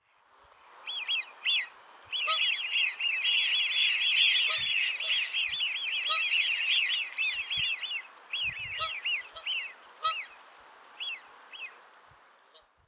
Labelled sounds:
Eurasian Wigeon (Mareca penelope)
- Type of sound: call
- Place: Clifton, Worcestershire, England, United Kingdom
- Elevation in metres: 10
- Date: 2021-12-24 11:30
- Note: Small flock calling (alert)